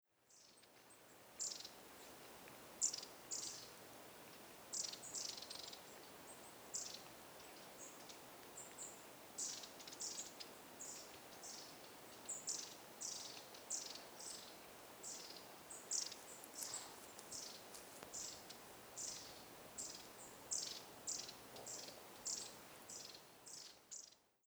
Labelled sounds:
Long-tailed Tit (Aegithalos caudatus)
- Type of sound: call
- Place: Naturpark Stromberg-Heuchelberg, Baden-Württemberg, Germany
- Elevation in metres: 380
- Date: 2015-11-23
- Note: Foraging in deciduous forest (saplings), late morning